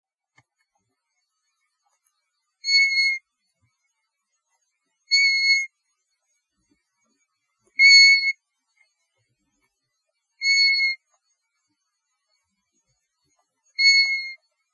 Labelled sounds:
European Golden Plover (Pluvialis apricaria)
- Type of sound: call
- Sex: male
- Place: Dovre, Oppland, Norway
- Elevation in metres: 1100
- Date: 2012-07-04 15:00